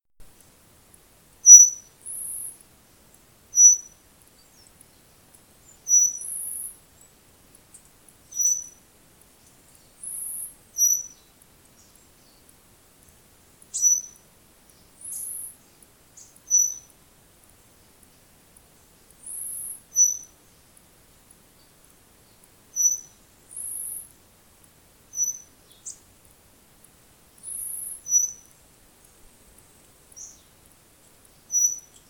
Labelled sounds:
Pygmy Cupwing (Pnoepyga pusilla)
- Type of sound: song
- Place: San Ju, Doi Lang, Fang, Chiangmai, Thailand
- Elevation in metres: 1700
- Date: 2019-12-23 09:30